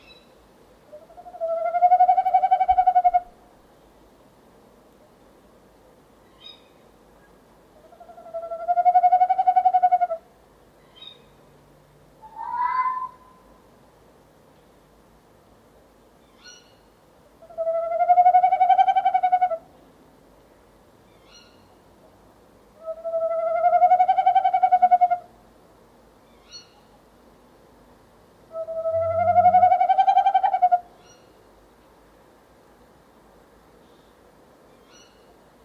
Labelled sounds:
Tawny Owl (Strix aluco)
- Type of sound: call
- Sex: female, male
- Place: Szigetmonostor, Szentendrei, Pest County, Hungary
- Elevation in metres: 20
- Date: 2016-04-12 20:40